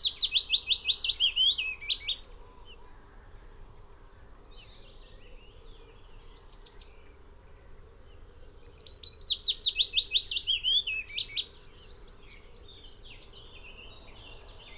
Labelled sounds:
Willow Warbler (Phylloscopus trochilus)
- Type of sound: song